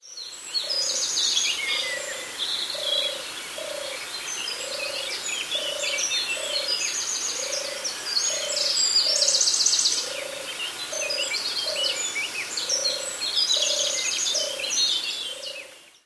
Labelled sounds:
European Turtle Dove (Streptopelia turtur)
- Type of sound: song
- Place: Vourey, France
- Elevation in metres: 185
- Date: 2007-05-13 09:00